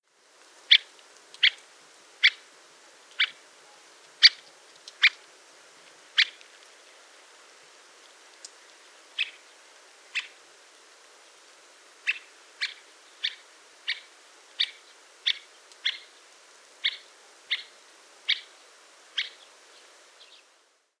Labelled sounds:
Eurasian Three-toed Woodpecker (Picoides tridactylus)
- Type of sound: call
- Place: Sandvika, Lierne, Trøndelag, Norway
- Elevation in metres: 480
- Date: 2021-10-22 13:30